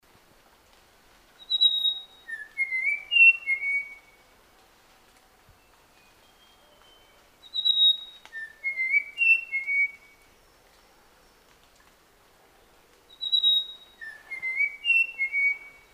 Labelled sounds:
Papuan Logrunner (Orthonyx novaeguineae)
- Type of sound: song
- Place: 'Ambua Lodge', Southern Highlands, Papua New Guinea
- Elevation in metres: 2300
- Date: 2009-08-03 16:50
- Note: I think it was the male singing - a pair foraging